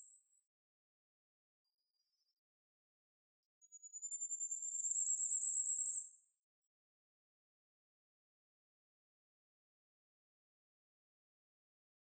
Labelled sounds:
Common Firecrest (Regulus ignicapilla)
- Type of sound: song